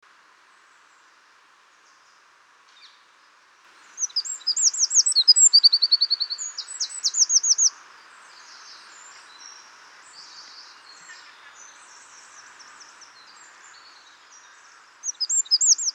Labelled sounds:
Eurasian Wren (Troglodytes troglodytes)
- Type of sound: song
- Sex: male
- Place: Bois de Vincennes, Paris, Île-de-France, France
- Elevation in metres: 60
- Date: 2020-02-15 10:30